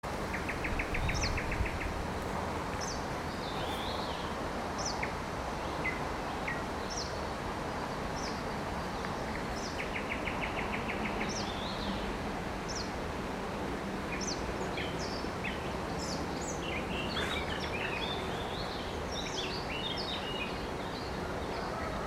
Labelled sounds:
Greenish Warbler (Phylloscopus trochiloides)
- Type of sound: call
- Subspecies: viridanus
- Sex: male
- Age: adult
- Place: Cheboksary, Gorod Cheboksary, Chuvashia, Russian Federation
- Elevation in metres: 140
- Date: 2020-05-22 08:30